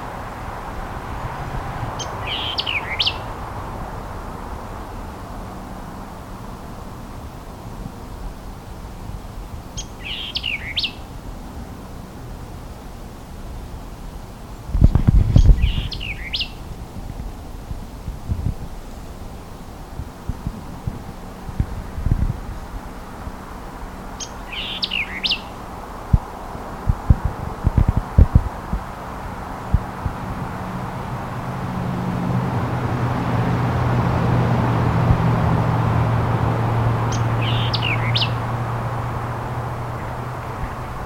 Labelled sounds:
White-eyed Vireo (Vireo griseus)
- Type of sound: song